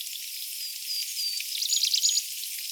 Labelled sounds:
Cinnamon Bracken Warbler (Bradypterus cinnamomeus)
- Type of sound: song
- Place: Rock wall, Chita Forest, southern Udzungwa Scarp (btw Funo and Suni camps), Tanzania
- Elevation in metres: 1348
- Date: 2019-07-09 13:01